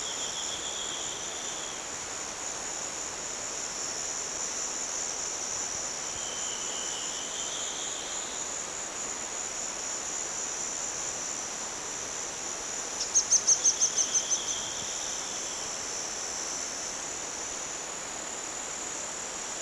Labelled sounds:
Cryptic Warbler (Cryptosylvicola randrianasoloi)
- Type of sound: song